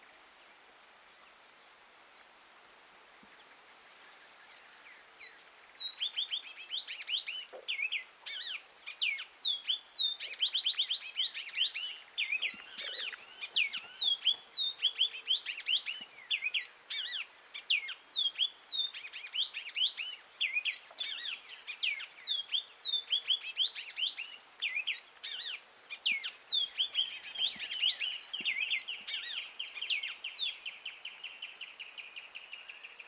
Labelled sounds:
Great-billed Seed Finch (Sporophila maximiliani)
- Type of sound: song
- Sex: male
- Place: Beni Department, Bolivia
- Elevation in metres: 160
- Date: 2022-01-30 08:55